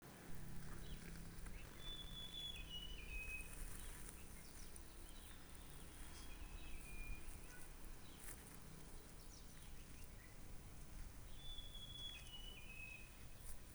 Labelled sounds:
Black-headed Sibia (Heterophasia desgodinsi)
- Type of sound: song
- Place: Bao Shan Shi, Yun Nan Sheng, China
- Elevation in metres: 1600
- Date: 2023-01-26 18:35